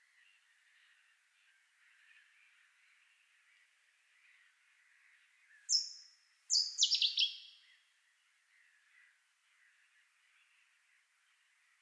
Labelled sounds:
Cetti's Warbler (Cettia cetti)
- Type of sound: Night song